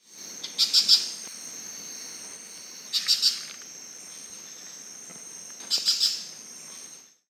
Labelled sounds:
Slaty Monarch (Mayrornis lessoni)
- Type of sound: call
- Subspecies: lessoni
- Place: Pipeline track, Colo y Suva, Viti Levu, Fiji
- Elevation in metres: 200
- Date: 2017-04-02 07:30
- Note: Harsh calls